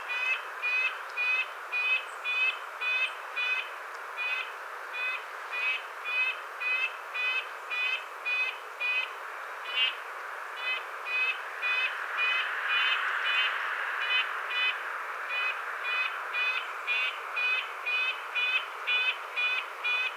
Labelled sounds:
Red-breasted Nuthatch (Sitta canadensis)
- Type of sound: song
- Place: Malcolm Knapp Research Forest, British Columbia, Canada
- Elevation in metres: 160
- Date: 2019-03-03 11:30
- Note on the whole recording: Applied high-pass filters, noise reduction, and normalization to -3dB